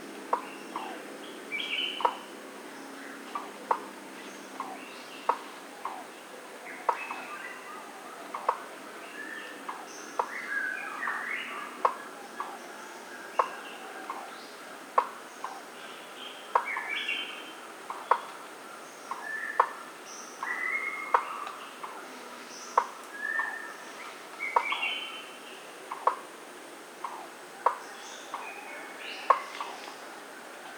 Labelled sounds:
Red-billed Malkoha (Zanclostomus javanicus)